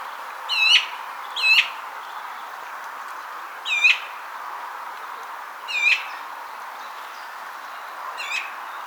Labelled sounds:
Eurasian Magpie (Pica pica)
- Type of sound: call
- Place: Alter Flugplatz in Frankfurt-Bonames (near Frankfurt am Main), Darmstadt, Hessen, Germany
- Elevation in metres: 100
- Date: 2021-04-04 12:00